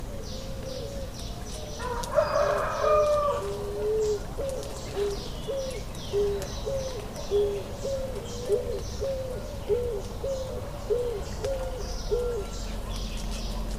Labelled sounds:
Picazuro Pigeon (Patagioenas picazuro)
- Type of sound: song
- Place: Reserva do Setor Sítio de Recreio Caraíbas-Goiânia, Goiás, Brazil
- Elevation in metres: 750
- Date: 2024-02-25 6:03